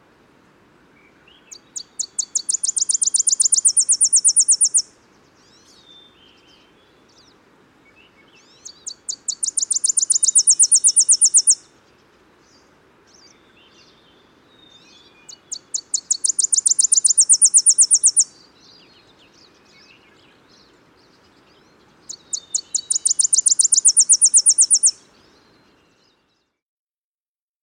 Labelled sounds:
Tennessee Warbler (Leiothlypis peregrina)
- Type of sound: song